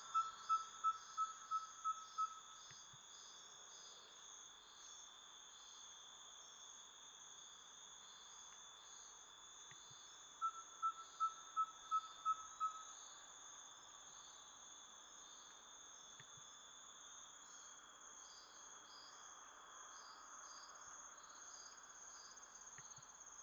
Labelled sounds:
Colima Pygmy Owl (Glaucidium palmarum)
- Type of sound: song